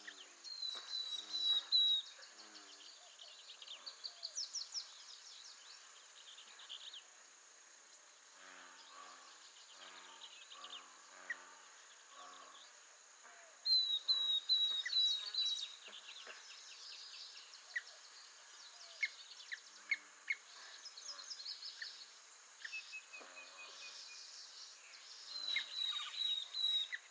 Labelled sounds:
Northern Beardless Tyrannulet (Camptostoma imberbe)